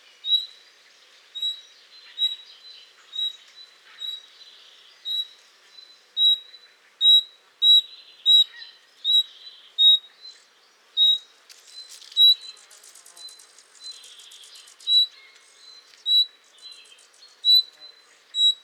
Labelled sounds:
Common Nightingale (Luscinia megarhynchos)
- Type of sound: alarm call